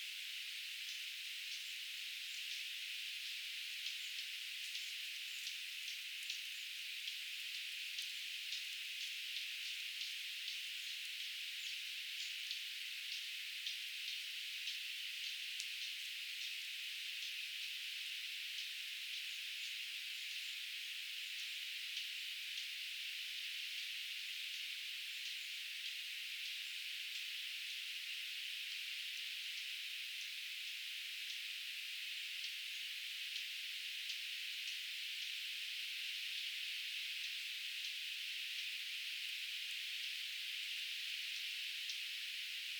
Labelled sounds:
Lesser Whitethroat (Curruca curruca)
- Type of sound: call